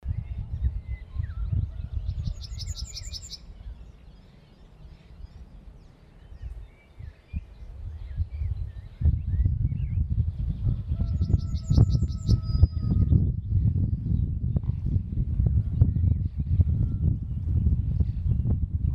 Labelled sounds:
Yellowhammer (Emberiza citrinella)
- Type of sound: song
- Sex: male
- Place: Tershakiv, Horodots'kyi district, Lviv Oblast, Ukraine
- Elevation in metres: 260
- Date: 2017-06-11 12:00
- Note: Valley of the Bystrica River